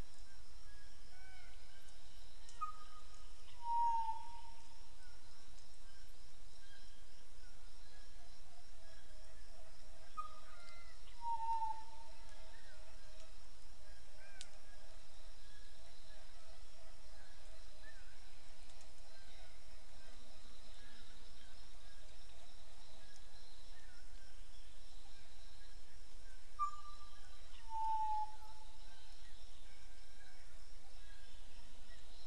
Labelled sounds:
Pied Butcherbird (Cracticus nigrogularis)
- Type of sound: call